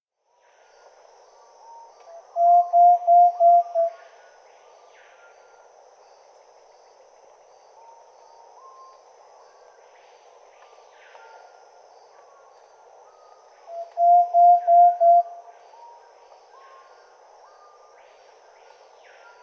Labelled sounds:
Thrush-like Antpitta (Myrmothera campanisona)
- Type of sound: song
- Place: Pantiacolla Lodge, Madre de Dios, Peru
- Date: 2009-07-29 08:00
- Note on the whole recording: ID certainty 100%. (Archiv. tape 546 side A track 67 seq. A)